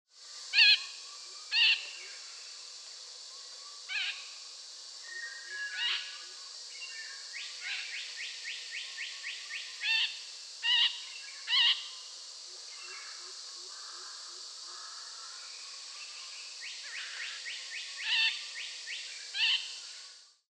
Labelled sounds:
Long-tailed Parakeet (Psittacula longicauda)
- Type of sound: call
- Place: Kalatang, South Andaman County, Andaman and Nicobar Islands, India
- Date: 2017-04-24 6:00